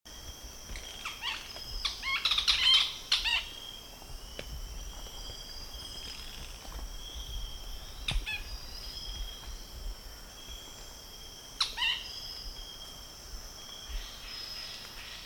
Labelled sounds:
Olive-backed Foliage-gleaner (Automolus infuscatus)
- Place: PNN Chiribiquete, cuñaré, Colombia
- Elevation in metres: 350
- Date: 2000-01-11